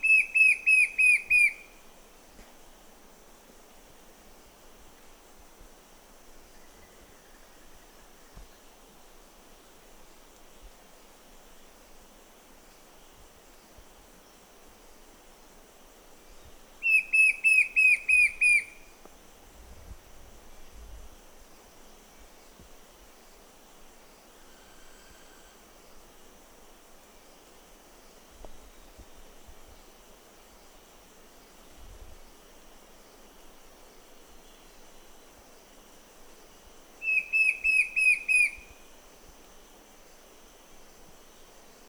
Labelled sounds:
White-shouldered Fire-eye (Pyriglena leucoptera)
- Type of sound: song